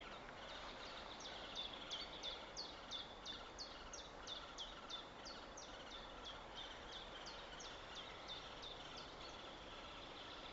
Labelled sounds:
Common Chiffchaff (Phylloscopus collybita)
- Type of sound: song
- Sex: male
- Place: Urzhumka, Zvenigovsky District, Mari El Republic, Russian Federation
- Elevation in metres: 60
- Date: 2013-06-01 06:00